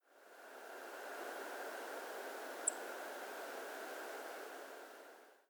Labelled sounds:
Song Thrush (Turdus philomelos)
- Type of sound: flight call
- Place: Tychy Hetmańska (near Tychy), Tychy, śląskie, Poland
- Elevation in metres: 260
- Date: 2019-09-15 00:25